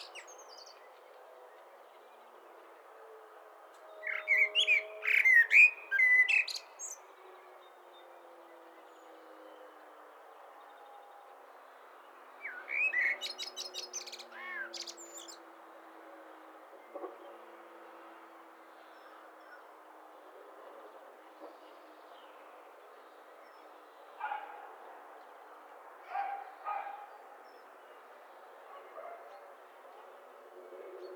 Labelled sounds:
Common Blackbird (Turdus merula)
- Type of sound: song